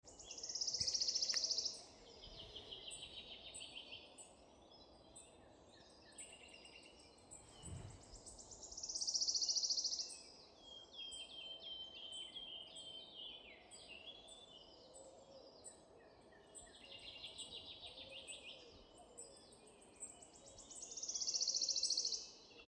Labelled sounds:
Wood Warbler (Phylloscopus sibilatrix)
- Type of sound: song
- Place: Gmina Pszczyna, pszczyński, śląskie, Poland
- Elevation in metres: 260
- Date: 2016-05-06 06:00